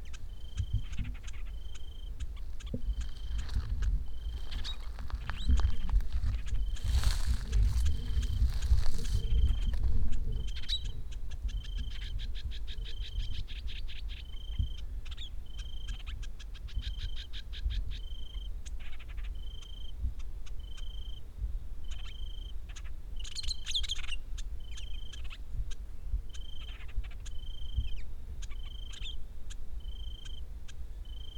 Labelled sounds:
Lesser Grass Finch (Emberizoides ypiranganus)